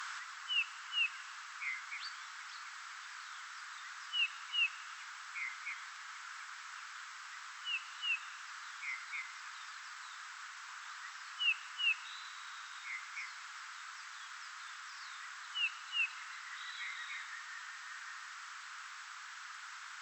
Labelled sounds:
Eurasian Bullfinch (Pyrrhula pyrrhula)
- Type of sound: call, song
- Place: Siebentischwald, Augsburg, Bavarian Swabia, Bavaria(katta 1), Germany
- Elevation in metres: 500
- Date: 2016-02-12 07:30